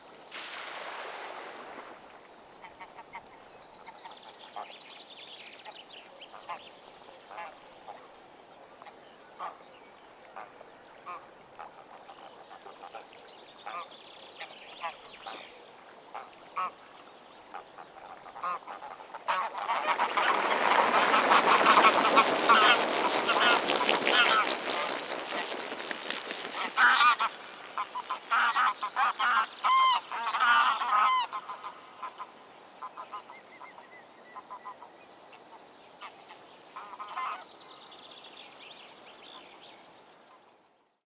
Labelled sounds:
Greylag Goose (Anser anser)